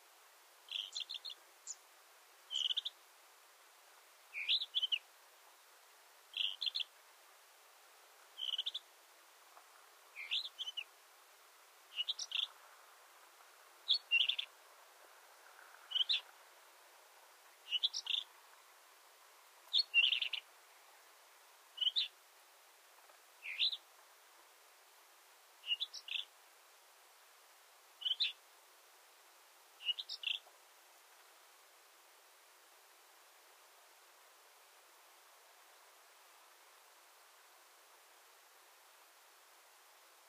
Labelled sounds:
Rufous-tailed Scrub Robin (Cercotrichas galactotes)
- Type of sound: song